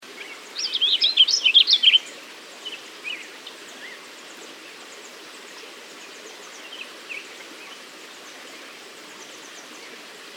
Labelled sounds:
Warbling Vireo (Vireo gilvus)
- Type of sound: song
- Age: adult
- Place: Mix Canyon, Solano County, California, United States
- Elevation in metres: 600
- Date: 2021-05-05 09:03
- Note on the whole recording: song from same bird giving call in previous recording; Area of huge (30,000 acre) burn from previous summer